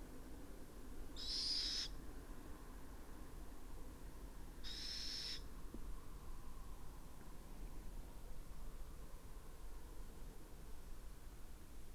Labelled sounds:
Little Owl (Athene noctua)
- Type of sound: call